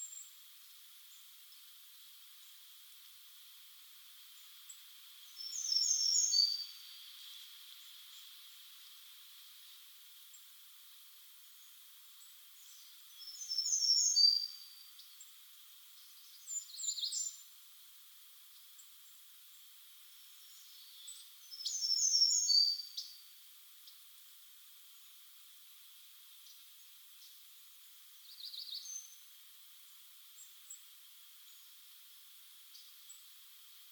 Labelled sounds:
Hermit Warbler (Setophaga occidentalis)